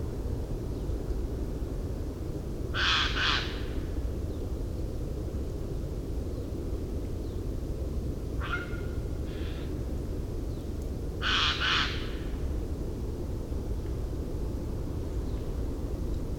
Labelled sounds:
Eurasian Jay (Garrulus glandarius)